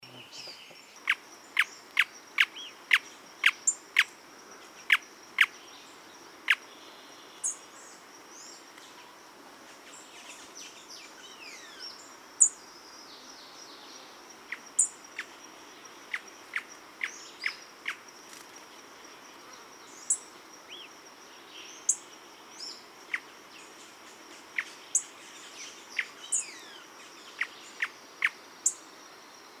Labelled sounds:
Black-bellied Antwren (Formicivora melanogaster)
- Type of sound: call, song
- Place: Cavernas do Peruaçu National Park, Brazil
- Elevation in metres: 800
- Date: 1999-12-19 09:56
- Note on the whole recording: forest edge - natural song of male; a second bird (female ?) was vocalizing off-mic